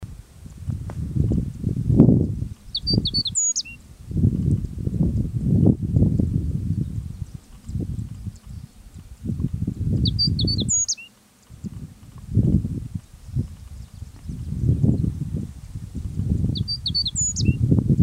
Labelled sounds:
Japanese Reed Bunting (Emberiza yessoensis)
- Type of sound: song
- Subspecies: yessoensis
- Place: Aso, Kumamoto Prefecture, Japan
- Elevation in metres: 800
- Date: 2013-07-19 16:50